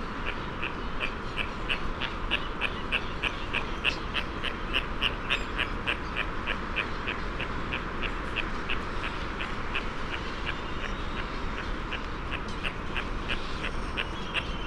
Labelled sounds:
White Tern (Gygis alba)
- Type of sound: call